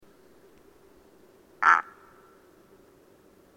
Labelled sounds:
Red-throated Loon (Gavia stellata)
- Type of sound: call
- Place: Knuthöjdmossen, Hällefors Närke, Sweden
- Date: 2010-07-19 05:00
- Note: skorr call